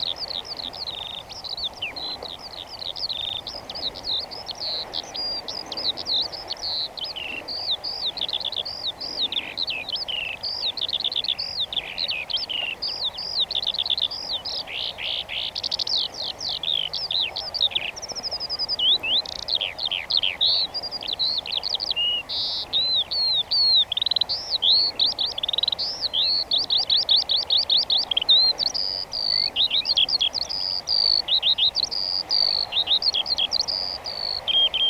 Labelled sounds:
Eurasian Skylark (Alauda arvensis)
- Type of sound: song